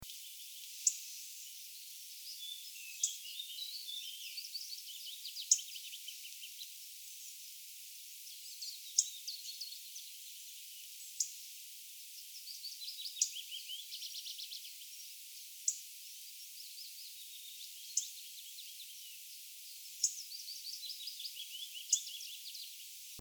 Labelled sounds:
Hawfinch (Coccothraustes coccothraustes)
- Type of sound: call
- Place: Poznań, Poznań, wielkopolskie, Poland
- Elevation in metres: 80
- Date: 2020-04-18 09:00